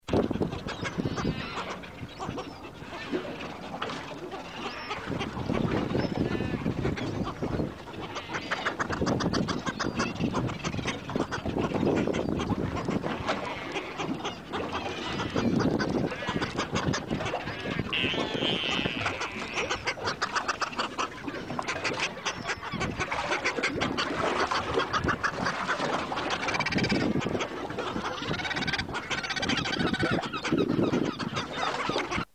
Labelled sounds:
Cape Petrel (Daption capense)
- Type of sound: call
- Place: South Bay, approx 7 km S, near Kaikoura, South Island, New Zealand
- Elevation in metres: 0
- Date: 2010-03-12 07:45
- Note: Lifted from video. These were 50+ individuals mostly sitting near the stern of the Oceanwings boat squabbling over food. Sheep-like bleats are mostly Shy (White-capped) Mollymawks